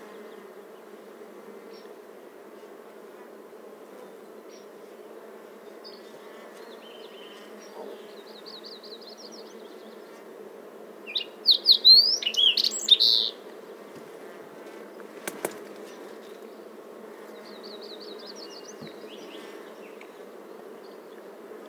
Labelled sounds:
Thick-billed Fox Sparrow (Passerella megarhyncha)
- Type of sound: song